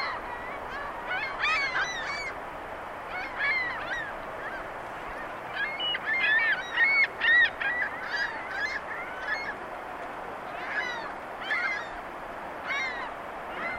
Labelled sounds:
Ring-billed Gull (Larus delawarensis)
- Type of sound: call